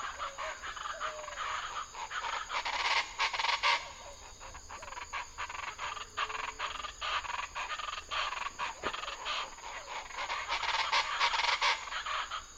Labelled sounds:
West Mexican Chachalaca (Ortalis poliocephala)
- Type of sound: song